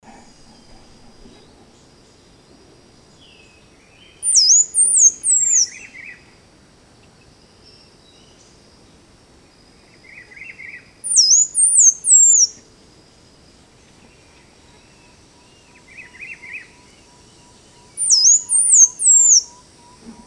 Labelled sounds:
Half-collared Sparrow (Arremon semitorquatus)
- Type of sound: song
- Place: Fazenda Colorado, Londrina - PR, Brazil
- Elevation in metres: 500
- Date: 2014-10-16 09:07